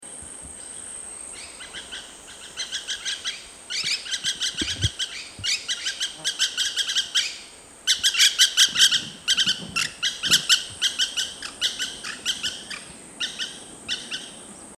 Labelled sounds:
Santarem Parakeet (Pyrrhura amazonum)
- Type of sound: flight call
- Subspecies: snethlageae
- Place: Novo Progresso, State of Pará, Brazil
- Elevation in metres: 260
- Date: 2019-06-18 07:30